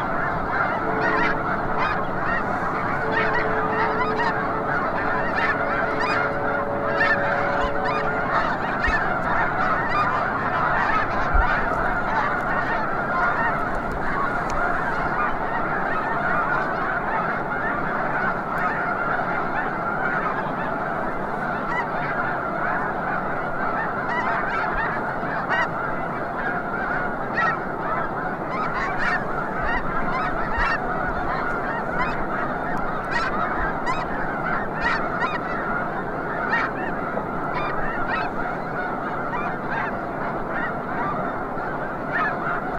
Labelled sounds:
Snow Goose (Anser caerulescens)
- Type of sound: call